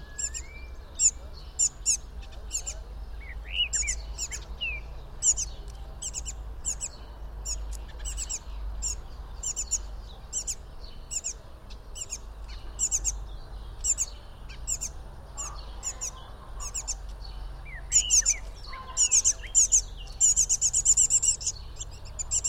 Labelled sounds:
Bronzed Cowbird (Molothrus aeneus)